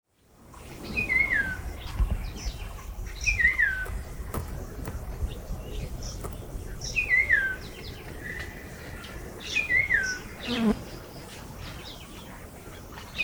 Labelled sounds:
Common Iora (Aegithina tiphia)
- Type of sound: call, song
- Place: Jessore Sadar Upazila, Jessore, Khulna Division, Bangladesh
- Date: 2015-08-03 06:30